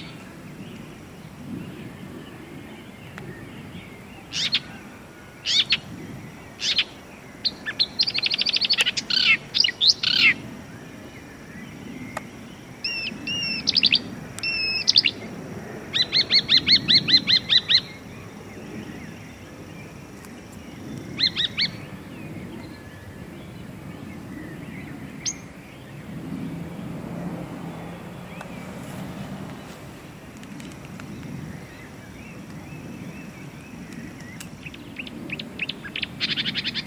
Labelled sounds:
Marsh Warbler (Acrocephalus palustris)
- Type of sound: song